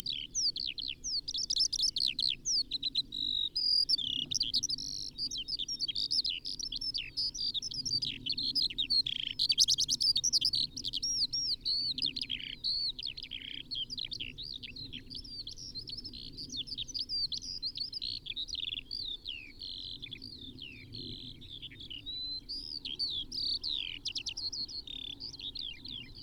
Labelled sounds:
Eurasian Skylark (Alauda arvensis)
- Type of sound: song
- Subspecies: arvensis
- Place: Ryedale District (near West Lutton), North Yorkshire, England, United Kingdom
- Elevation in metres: 90
- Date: 2018-06-07 07:00